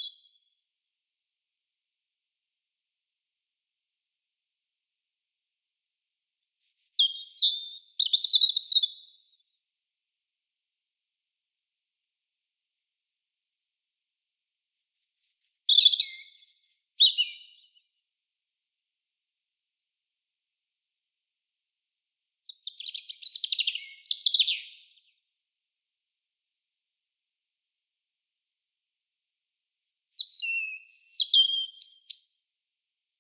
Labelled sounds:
European Robin (Erithacus rubecula)
- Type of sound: song